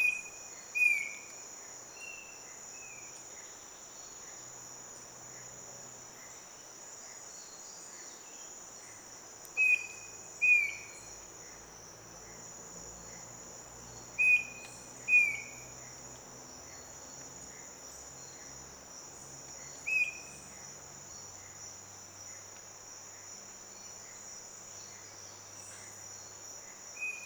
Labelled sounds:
Chestnut-backed Antbird (Poliocrania exsul)
- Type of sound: song